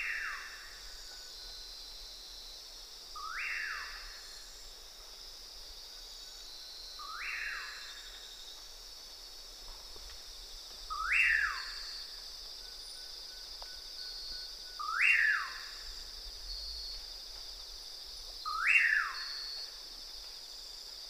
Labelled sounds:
Pauraque (Nyctidromus albicollis)